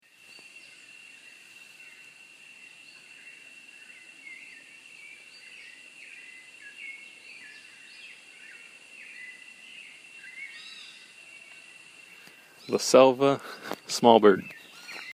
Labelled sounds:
Clay-colored Thrush (Turdus grayi)
- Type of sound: call, song
- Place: La Selva biological station, Heredia, Costa Rica
- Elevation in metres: 40
- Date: 2016-03-29 09:00
- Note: I don't think I saw the bird,and I am quite unfamiliar with Costa Rica bird calls, so any help would be appreciated